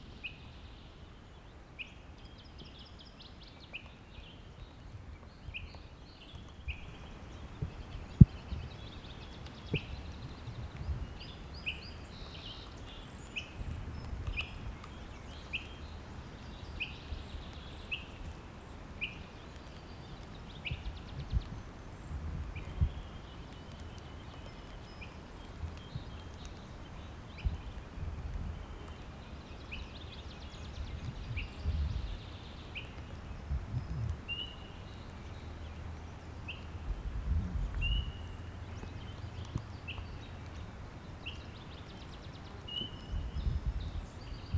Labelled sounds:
Swainson's Thrush (Catharus ustulatus)
- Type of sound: call, flight call
- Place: Logging Creek Area GNP, Flathead County, Montana, United States
- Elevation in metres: 1000
- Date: 2016-06-18 13:45